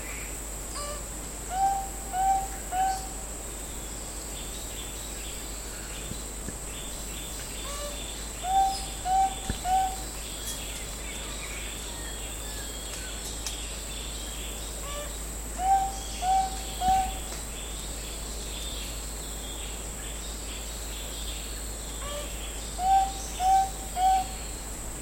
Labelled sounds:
Fluffy-backed Tit-Babbler (Macronus ptilosus)
- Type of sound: song
- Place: Lower Kinabatangan River, Sabah, Borneo, Malaysia
- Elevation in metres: 10
- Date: 2015-08-15 13:00